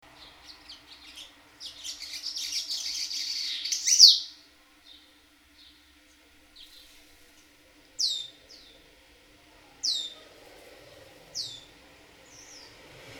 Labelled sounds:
Blue-and-white Swallow (Pygochelidon cyanoleuca)
- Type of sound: call, song
- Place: Pederneiras, São Paulo, Brazil
- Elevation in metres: 500
- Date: 2017-01-24 16:00
- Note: FCF 1926